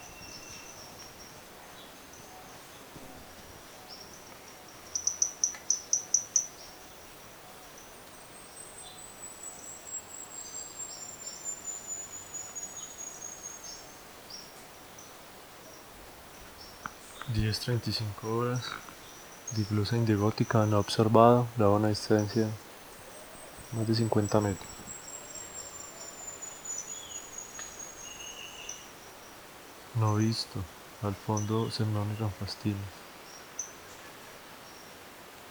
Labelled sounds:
Indigo Flowerpiercer (Diglossa indigotica)
- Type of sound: song